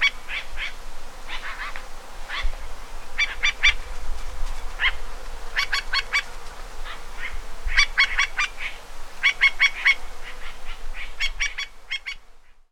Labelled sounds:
Northern Mountain Cacique (Cacicus leucoramphus)
- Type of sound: call